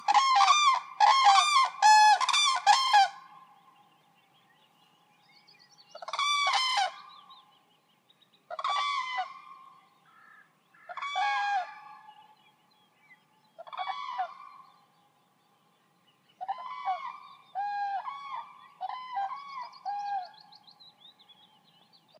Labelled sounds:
Common Crane (Grus grus)
- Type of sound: call
- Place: Oder-Spree (near Spreenhagen), Brandenburg, Germany
- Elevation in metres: 40
- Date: 2022-05-15 05:30